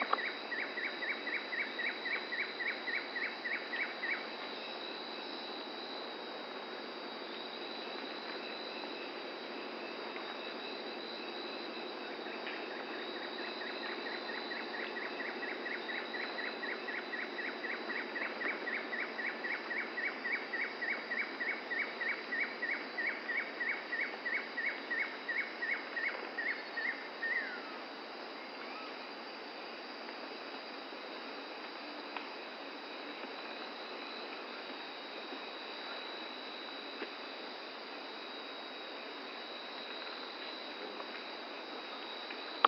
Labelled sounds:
Spotted Puffbird (Bucco tamatia)
- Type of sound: song, dusk song
- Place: Baures (near Cotoca), Itenez, Beni Department, Bolivia
- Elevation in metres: 220
- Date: 2021-05-17 18:16